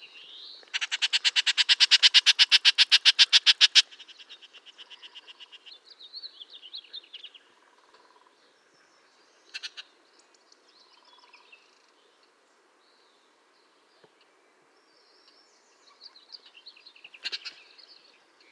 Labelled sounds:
Bullock's Oriole (Icterus bullockii)
- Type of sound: call